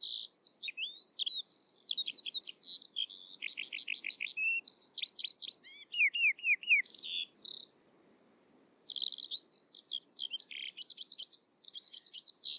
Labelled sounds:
Eurasian Skylark (Alauda arvensis)
- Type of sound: song